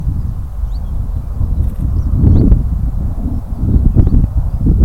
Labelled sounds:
Common Chiffchaff (Phylloscopus collybita)
- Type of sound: call, flight call
- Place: Great Britain, North Yorkshire, England, United Kingdom
- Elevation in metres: 40
- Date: 2021-03-24 06:15